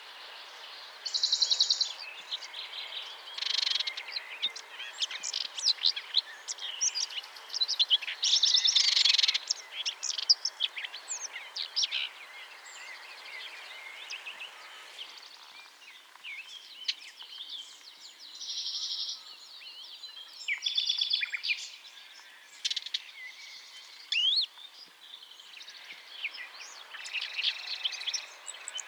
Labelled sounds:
Common Whitethroat (Curruca communis)
- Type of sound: song, subsong
- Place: Forêt Domaniale des Trois Pignons (near Arbonne-la-Forêt), Seine-et-Marne, Île-de-France, France
- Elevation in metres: 70
- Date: 2019-05-19 07:00